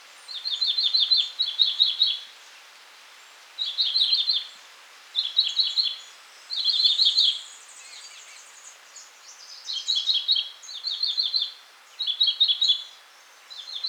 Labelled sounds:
Green Shrike-babbler (Pteruthius xanthochlorus)
- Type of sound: song